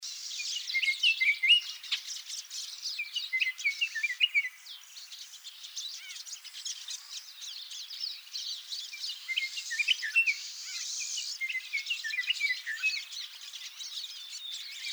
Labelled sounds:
Scott's Oriole (Icterus parisorum)
- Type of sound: song
- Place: Portal, Arizona, United States
- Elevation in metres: 1400
- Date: 2013-04-27 09:33
- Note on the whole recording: At least two adult males and one immature male present; not sure who is doing the singing